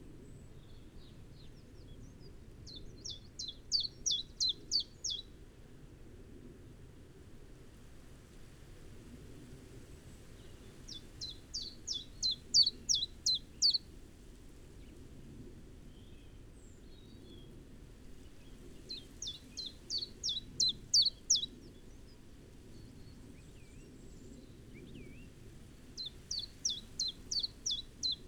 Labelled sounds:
Common Chiffchaff (Phylloscopus collybita)
- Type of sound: song
- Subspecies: collybita
- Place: Ryedale District (near West Lutton), North Yorkshire, England, United Kingdom
- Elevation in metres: 80
- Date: 2023-04-12 06:45